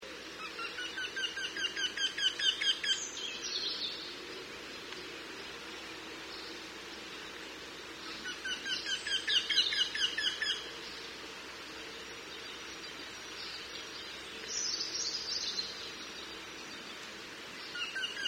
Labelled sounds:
Eurasian Wryneck (Jynx torquilla)
- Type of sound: song
- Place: El Baix Llobregat (near Abrera), Barcelona, Catalunya, Spain
- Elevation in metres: 90
- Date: 2017-04-01 09:00